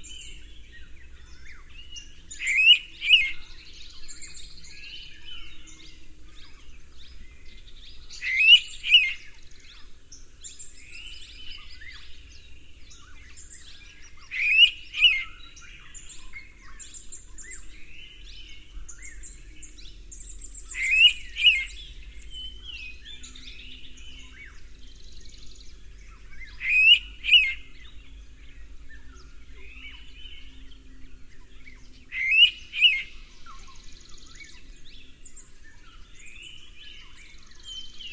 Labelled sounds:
Indian Pitta (Pitta brachyura)
- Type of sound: call